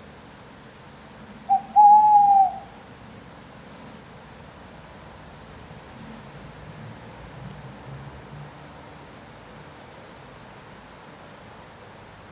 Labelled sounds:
Tawny Owl (Strix aluco)
- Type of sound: call